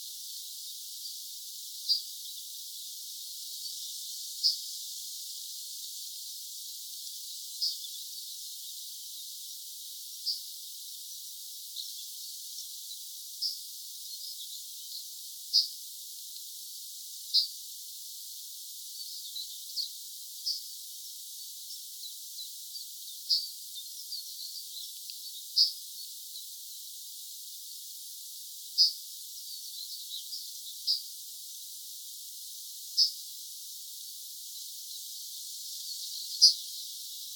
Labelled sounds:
Yellowhammer (Emberiza citrinella)
- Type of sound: call